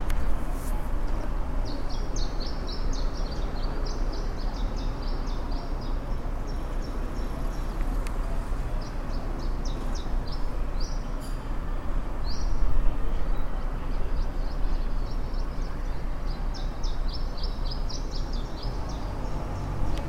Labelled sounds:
Canary Islands Chiffchaff (Phylloscopus canariensis)
- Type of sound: call, song
- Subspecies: canariensis
- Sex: male
- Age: adult
- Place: Santa Cruz de Tenerife, Tenerife, Canary Islands, Spain
- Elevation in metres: 70
- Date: 2021-12-19 18:00
- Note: There were three birds singing at the same time in an urban area